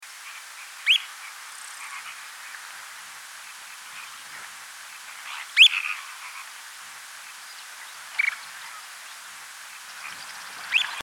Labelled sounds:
White-fronted Plover (Charadrius marginatus)
- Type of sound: call
- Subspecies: arenaceus
- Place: Overberg DC, Overberg District Municipality, Western Cape, South Africa
- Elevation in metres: 10
- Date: 2019-11-18 12:43